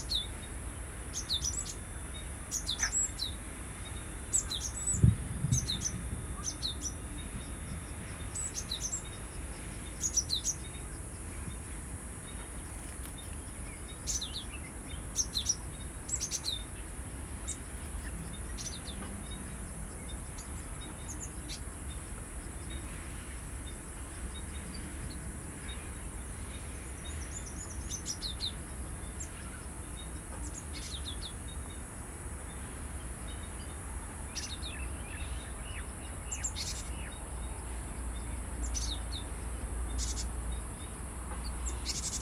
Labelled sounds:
Cinereous Tit (Parus cinereus)
- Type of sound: call